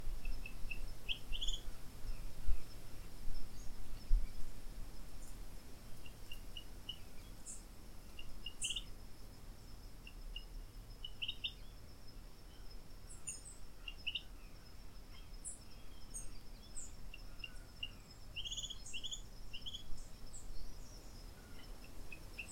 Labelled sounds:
Eared Pygmy Tyrant (Myiornis auricularis)
- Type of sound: song
- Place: Botucatu, São Paulo, Brazil
- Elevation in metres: 850
- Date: 2018-05-01 09:00